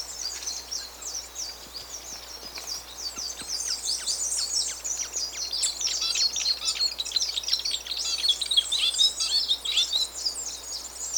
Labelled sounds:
Scarlet-bellied Mountain Tanager (Anisognathus igniventris)
- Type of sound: song